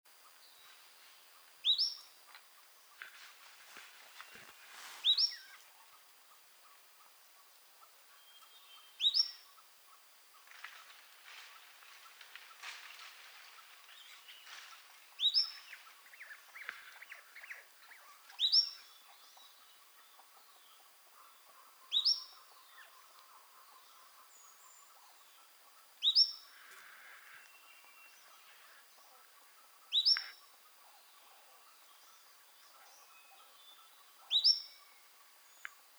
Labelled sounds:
Cordilleran Flycatcher (Empidonax occidentalis)
- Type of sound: male position note
- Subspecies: hellmayri
- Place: South Fork Cave Creek Canyon, Chiricahua Mountains, Cochise County, Arizona, United States
- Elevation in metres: 1700
- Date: 2011-06-26 06:45